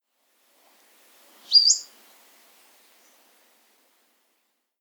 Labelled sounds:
Pacific-slope Flycatcher (Empidonax difficilis)
- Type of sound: call
- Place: Oso Flaco Lake, Nipomo, California, United States
- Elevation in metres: 0
- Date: 1995-04-12